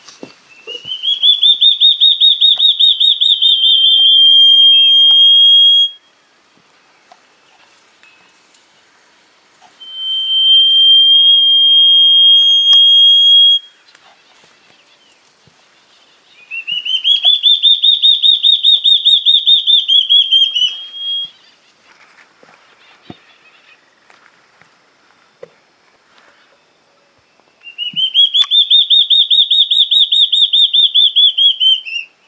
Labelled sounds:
Large-tailed Antshrike (Mackenziaena leachii)
- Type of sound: song
- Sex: male
- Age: adult
- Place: Serra da Bocaina, São José do Barreiro, São Paulo, Brazil
- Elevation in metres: 1300
- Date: 2021-09-24 16:53